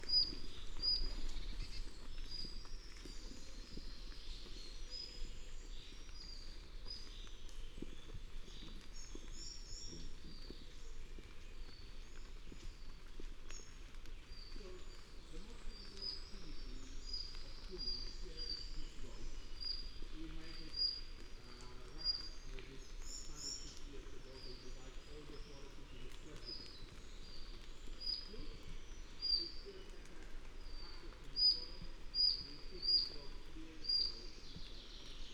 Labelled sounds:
Collared Flycatcher (Ficedula albicollis)
- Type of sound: call
- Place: Bialowieza Forest, Poland
- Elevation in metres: 160
- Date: 2014-05-13 05:20